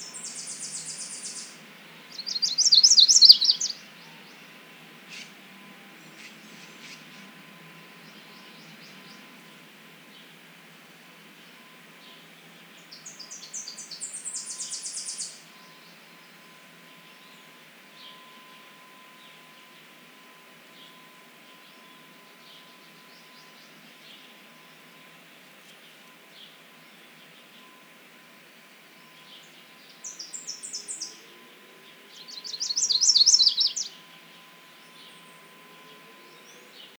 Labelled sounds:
Chestnut-sided Warbler (Setophaga pensylvanica)
- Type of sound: song